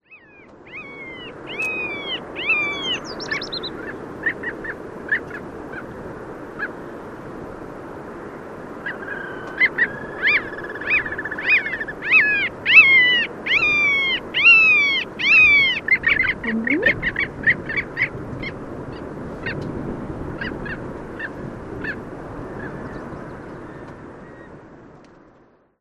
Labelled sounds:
Long-tailed Jaeger (Stercorarius longicaudus)
- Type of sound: call, song
- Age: adult
- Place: Kuoletisjaure, Mierkenis, Arjeplog Municipality, Norrbottens län, Sweden
- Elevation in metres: 700
- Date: 2020-06-14 18:30